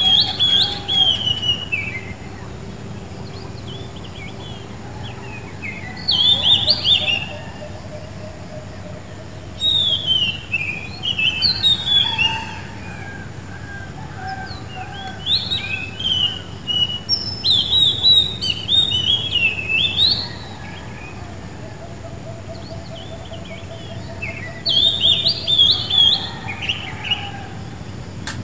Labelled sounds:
Philippine Magpie-Robin (Copsychus mindanensis)